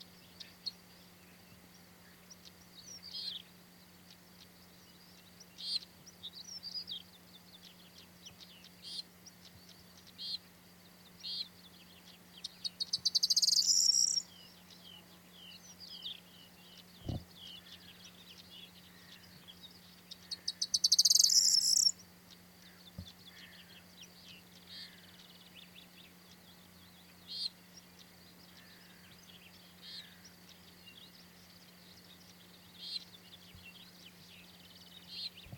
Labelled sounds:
Corn Bunting (Emberiza calandra)
- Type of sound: call, song
- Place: Coudray, Mayenne, Pays de la Loire, France
- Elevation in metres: 70
- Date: 2021-06-09 20:00